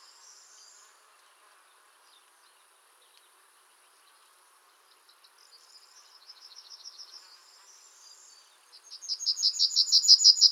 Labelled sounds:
Yellowhammer (Emberiza citrinella)
- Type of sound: song